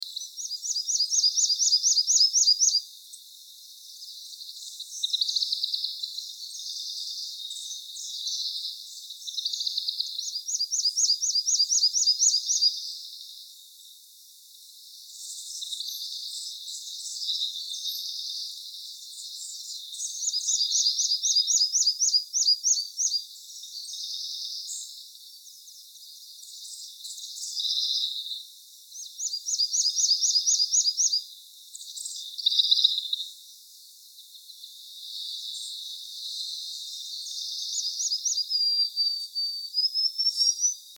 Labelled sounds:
Prairie Warbler (Setophaga discolor)
- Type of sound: song
- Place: Newton Hills SP, Lincoln Co., South Dakota, United States
- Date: 2007-06-10 10:40
- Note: atypical song. One strophe of normal song at the end of the cut